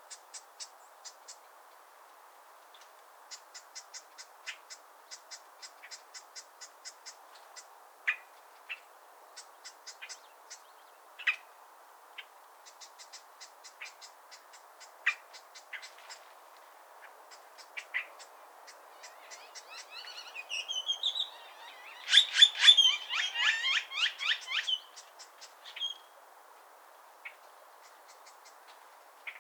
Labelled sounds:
Great-tailed Grackle (Quiscalus mexicanus)